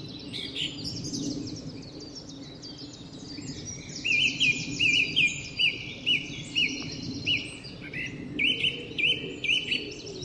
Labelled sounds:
Song Thrush (Turdus philomelos)
- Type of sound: song